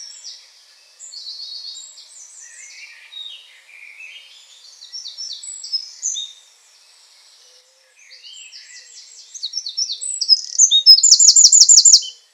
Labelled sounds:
Eurasian Wren (Troglodytes troglodytes)
- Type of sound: song